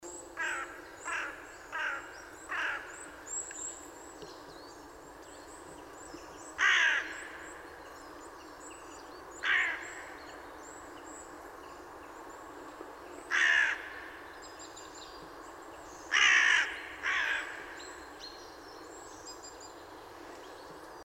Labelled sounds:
Carrion Crow (Corvus corone)
- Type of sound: call
- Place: Meadow Nannhofen, Oberbayern, Bayern, Germany
- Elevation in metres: 550
- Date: 2017-08-27 09:00
- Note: Equipment: Olympus WS-822 digital recorder with Wildtronics Mono amplified parabolic microphone